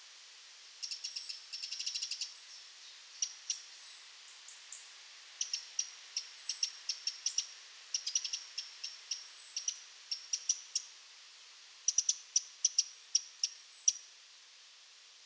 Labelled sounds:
Eurasian Wren (Troglodytes troglodytes)
- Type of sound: alarm call
- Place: Arrondissement de Rouen (near Jumièges), Seine-Maritime, Normandie, Abbaye de Jumièges, France
- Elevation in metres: 10
- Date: 2022-05-20 15:27